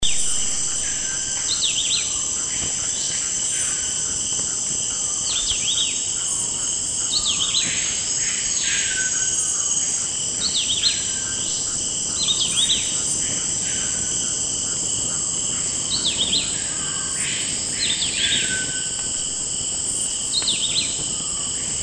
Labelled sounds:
Dusky-capped Greenlet (Pachysylvia hypoxantha)
- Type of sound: song
- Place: San Lorenzo, Loreto, Peru
- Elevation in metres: 160
- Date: 2013-06-17 09:00